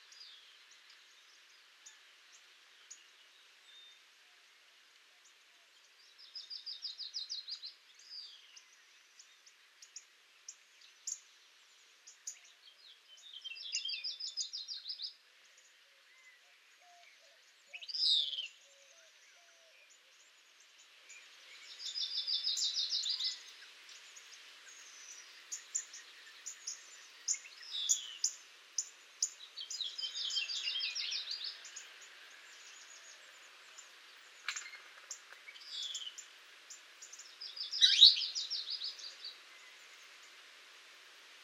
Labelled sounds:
Thick-billed Kingbird (Tyrannus crassirostris)
- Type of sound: call